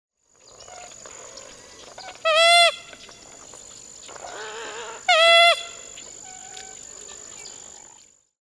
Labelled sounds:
American Coot (Fulica americana)
- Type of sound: call
- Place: Orlando Wetlands, Christmas, Orange County, Florida, United States
- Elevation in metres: 0
- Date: 2018-12-16 09:11
- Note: loud calls are the coot